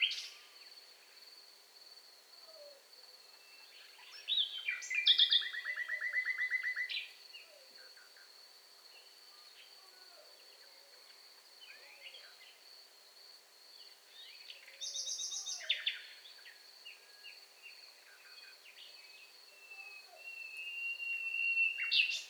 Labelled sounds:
Common Nightingale (Luscinia megarhynchos)